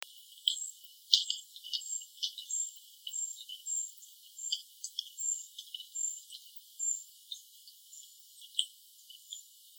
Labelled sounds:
Eurasian Treecreeper (Certhia familiaris)
- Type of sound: call
- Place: Augsburg, Siebenbrunn-Süd north, Germany
- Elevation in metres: 500
- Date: 2017-10-02 09:00